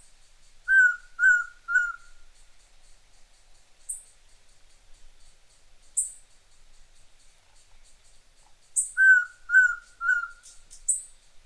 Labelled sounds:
East Brazilian Pygmy Owl (Glaucidium minutissimum)
- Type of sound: song